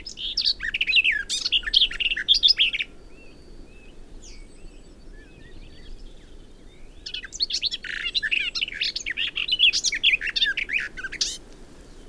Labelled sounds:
Garden Warbler (Sylvia borin)
- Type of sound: song
- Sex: male
- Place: Ryedale District (near Helperthorpe), North Yorkshire, England, United Kingdom
- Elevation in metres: 80
- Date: 2011-05-11 06:12